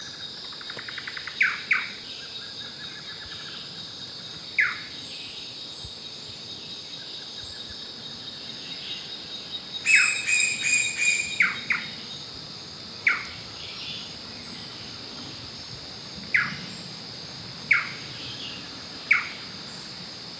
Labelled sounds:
Blue-backed Manakin (Chiroxiphia pareola)
- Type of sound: song
- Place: Crasto forest, Sergipe, Brazil
- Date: 2004-02-03 09:30
- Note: ID certainty 90%. (Archiv. tape 306 side A track 39 seq. A)